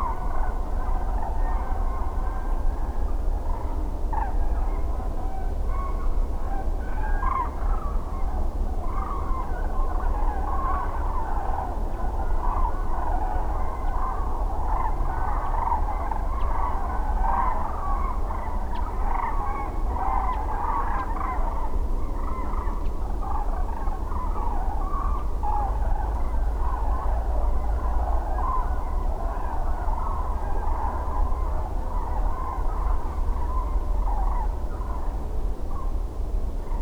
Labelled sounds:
Common Crane (Grus grus)
- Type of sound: flight call